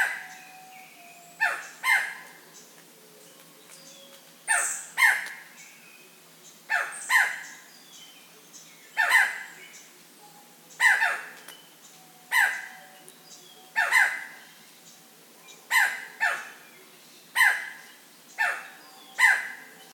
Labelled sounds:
Barred Forest Falcon (Micrastur ruficollis)
- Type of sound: song